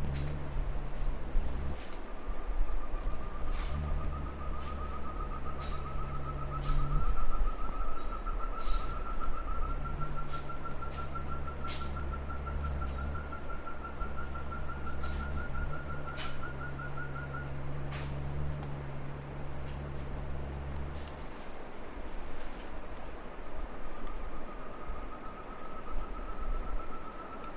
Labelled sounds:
Barred Antthrush (Chamaeza mollissima)
- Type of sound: song